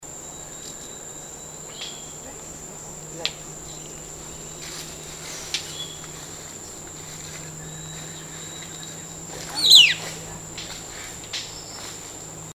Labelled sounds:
Orange-collared Manakin (Manacus aurantiacus)
- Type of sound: song
- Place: Carara National Park, Puntarenas Province, Costa Rica
- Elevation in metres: 20
- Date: 2014-01-19 09:30
- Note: Several males on a lek